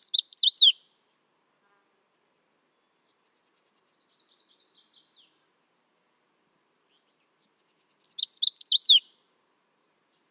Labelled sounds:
Magnolia Warbler (Setophaga magnolia)
- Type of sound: song